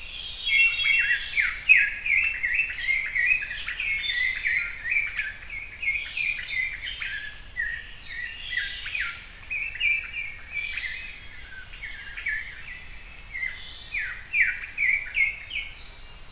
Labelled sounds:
Red-crowned Ant Tanager (Habia rubica)